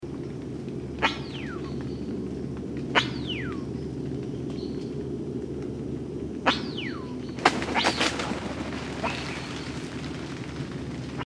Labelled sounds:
Bare-faced Curassow (Crax fasciolata)
- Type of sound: call
- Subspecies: fasciolata
- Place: Parauapebas, Pará, Brazil
- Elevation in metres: 700
- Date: 2019-04-25 07:00